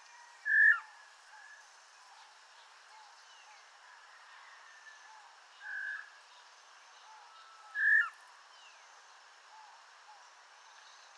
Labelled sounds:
Lesser Ground Cuckoo (Morococcyx erythropygus)